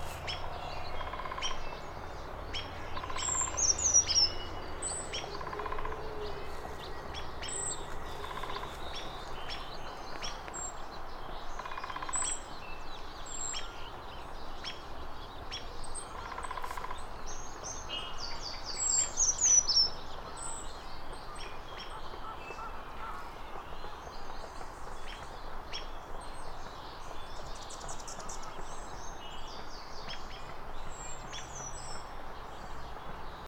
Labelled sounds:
Brown Creeper (Certhia americana)
- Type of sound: song